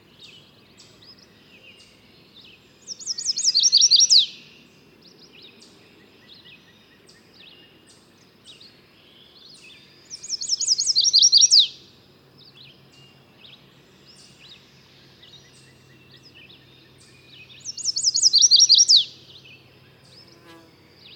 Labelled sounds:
Chestnut-sided Warbler (Setophaga pensylvanica)
- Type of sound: song